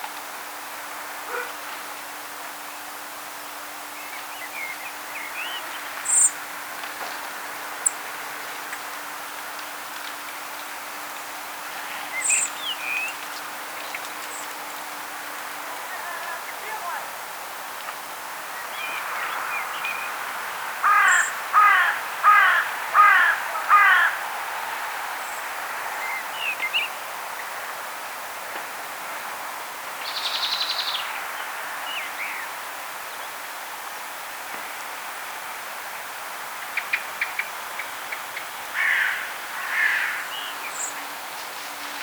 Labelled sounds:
Thrush at